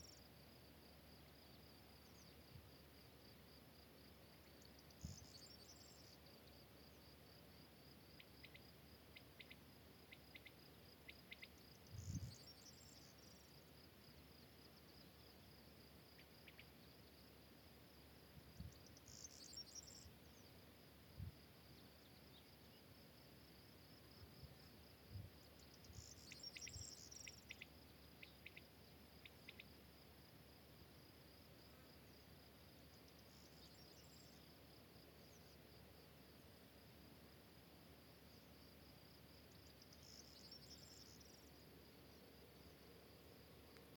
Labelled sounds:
Common Quail (Coturnix coturnix)
- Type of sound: song